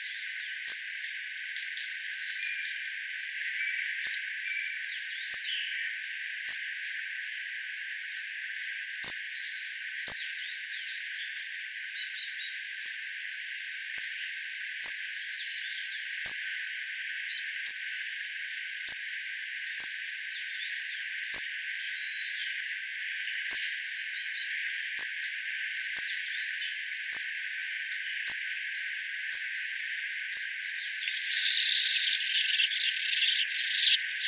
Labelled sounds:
European Pied Flycatcher (Ficedula hypoleuca)
- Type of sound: begging call